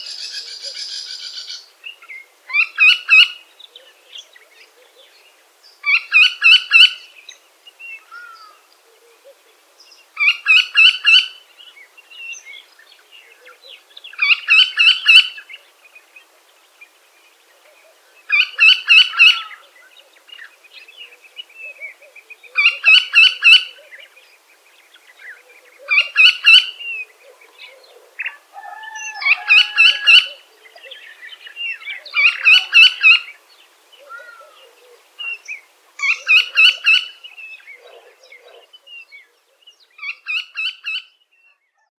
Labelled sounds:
Red-throated Wryneck (Jynx ruficollis)
- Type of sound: call
- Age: adult
- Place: City of Matlosana (near Hartbeesfontein), Southern DC, North West, South Africa
- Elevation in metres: 1500
- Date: 2021-04-23 09:30
- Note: Calling from thornveld